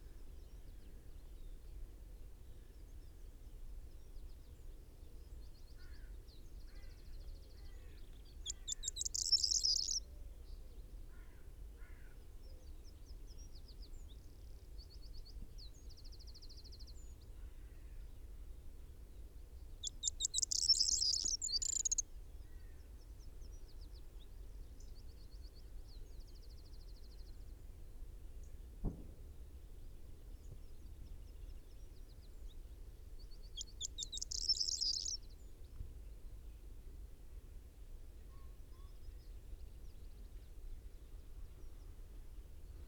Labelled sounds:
Corn Bunting (Emberiza calandra)
- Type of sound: song